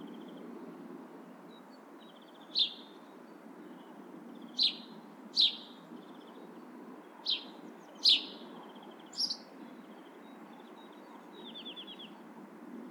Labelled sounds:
House Sparrow (Passer domesticus)
- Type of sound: call